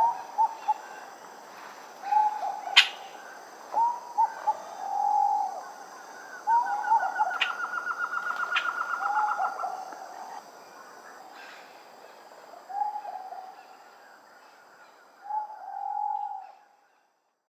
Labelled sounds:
Dusky Pigeon (Patagioenas goodsoni)
- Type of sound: song